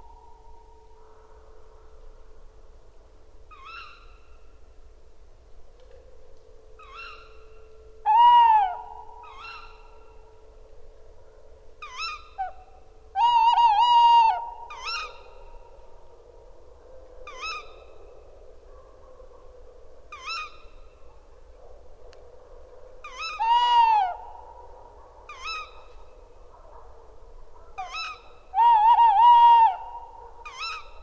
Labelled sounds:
Tawny Owl (Strix aluco)